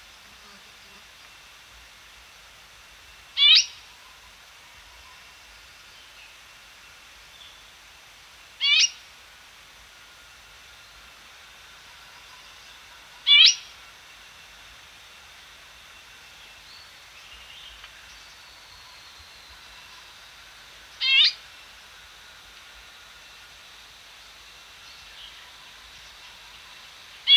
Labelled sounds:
Finsch's Bulbul (Iole finschii)
- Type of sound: call